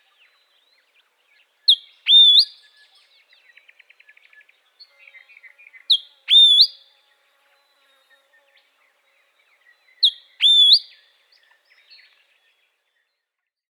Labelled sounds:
Southern Scrub Robin (Drymodes brunneopygia)
- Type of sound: song